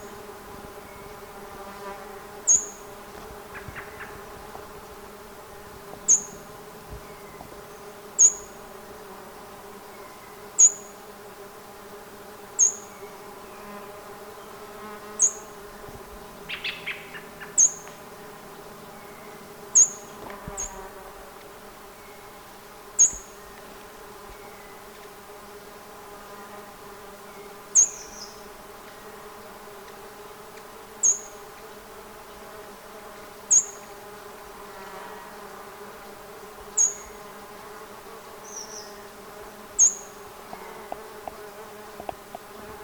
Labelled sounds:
Yellowish Flycatcher (Empidonax flavescens)
- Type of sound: call